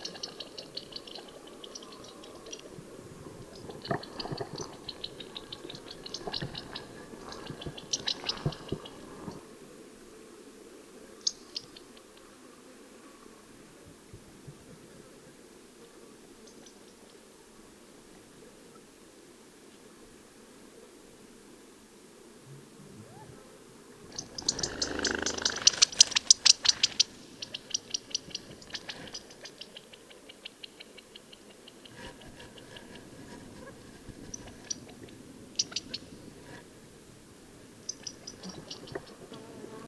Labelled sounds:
California Quail (Callipepla californica)
- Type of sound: call